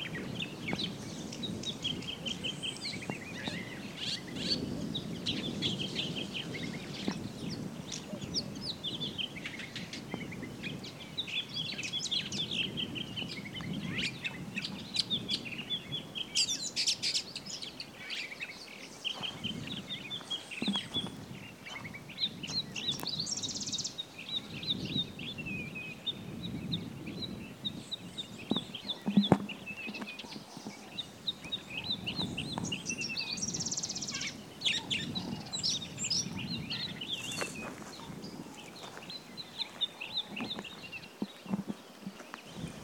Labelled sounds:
Mocking Cliff Chat (Thamnolaea cinnamomeiventris)
- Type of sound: call